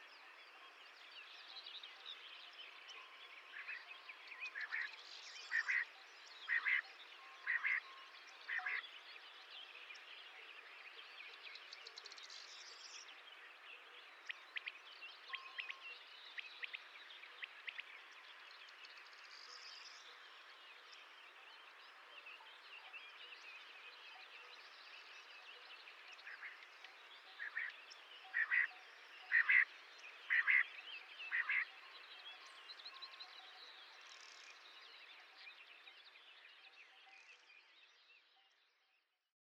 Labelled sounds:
Common Quail (Coturnix coturnix)
- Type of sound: song